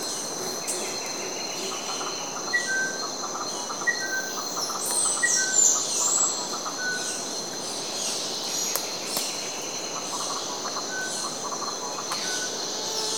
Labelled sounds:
Song Wren (Cyphorhinus phaeocephalus)
- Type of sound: song
- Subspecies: richardsoni
- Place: Parc national Volcan Arenal, La Fortuna, San Carlos, Provincia de Alajuela, Costa Rica
- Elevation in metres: 600
- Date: 2019-07-16 09:15
- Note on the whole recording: Low-intensity song in response to playback; same bird as in XC489465